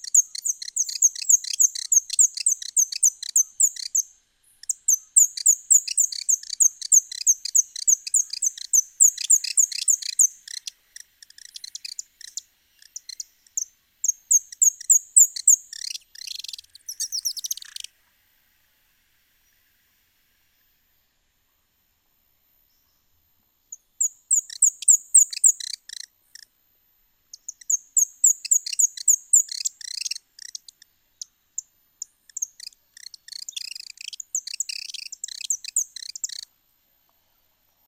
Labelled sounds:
Speckled Spinetail (Cranioleuca gutturata)